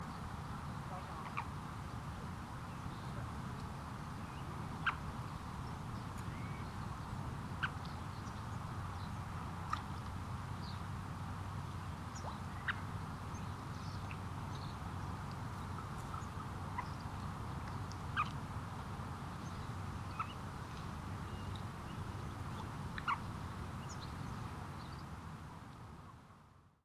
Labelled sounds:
Ruddy Turnstone (Arenaria interpres)
- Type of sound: call
- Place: La Faute-sur-Mer, Vendée, Pays de la Loire, France
- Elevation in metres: 0
- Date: 2020-09-16 11:30
- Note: Calls when foraging